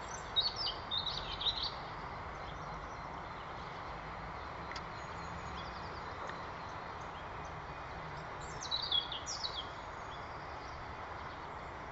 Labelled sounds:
European Robin (Erithacus rubecula)
- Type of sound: song